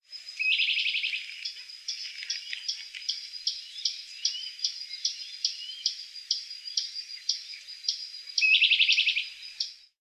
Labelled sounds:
Bran-colored Flycatcher (Myiophobus fasciatus)
- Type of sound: song
- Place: Villa Rica Coffee plantations, Pasco, Peru
- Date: 2008-08-02 12:30
- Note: ID certainty 100%. (Archiv. tape 536 side A track 25 seq. A)